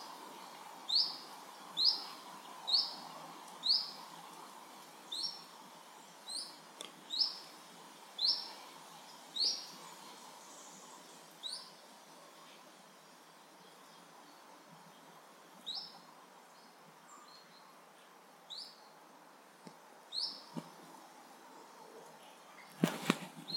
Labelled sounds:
Common Chiffchaff (Phylloscopus collybita)
- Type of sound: call